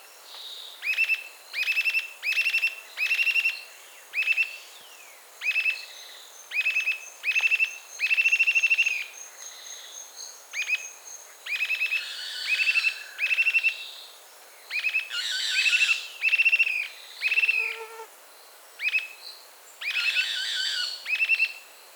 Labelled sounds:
Rufous-tailed Jacamar (Galbula ruficauda)
- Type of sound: call
- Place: Mana Dulce, Cundinamarca, Colombia
- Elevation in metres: 380
- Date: 2020-04-15 17:30